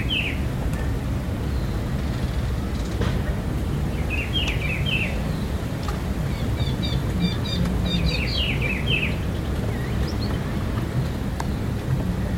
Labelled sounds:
Rufous-browed Peppershrike (Cyclarhis gujanensis)
- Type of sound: song